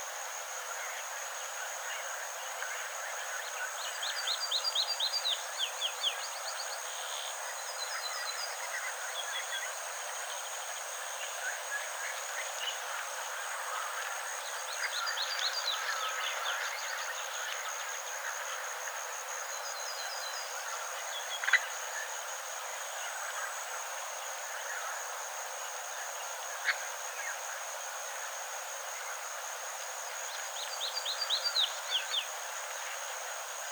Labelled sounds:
Morelet's Seedeater (Sporophila morelleti)
- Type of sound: song